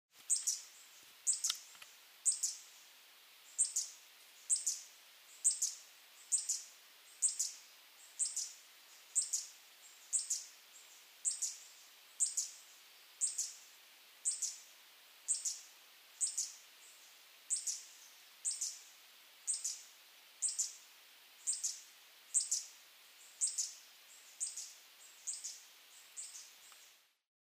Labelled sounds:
Lesser Violetear (Colibri cyanotus)
- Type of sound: song
- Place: Santuario Historico Machu Picchu, Urubamba, Cuzco, Peru
- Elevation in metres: 2800
- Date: 2013-08-02 14:40
- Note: Bosque secundario, selva inca